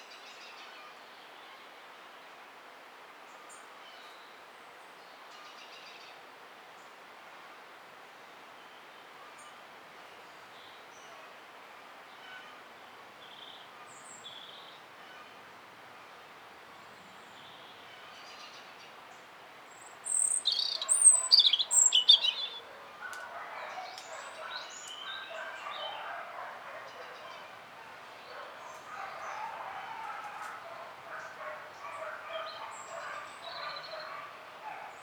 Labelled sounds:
European Robin (Erithacus rubecula)
- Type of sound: song